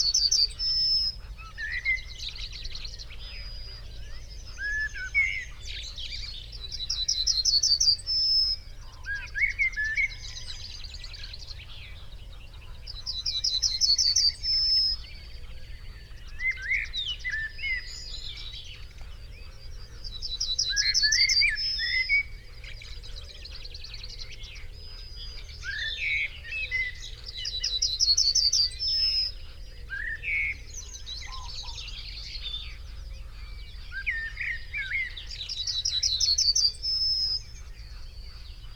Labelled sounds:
Yellowhammer (Emberiza citrinella)
- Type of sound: song